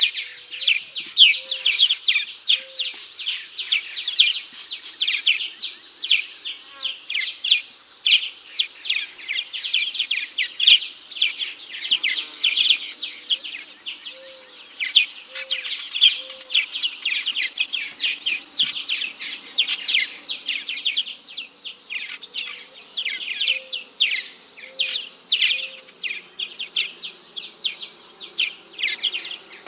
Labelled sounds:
Purple Martin (Progne subis)
- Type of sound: song
- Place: Anahuac, Chambers County, Texas, United States
- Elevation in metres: 0
- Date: 2022-07-04 07:40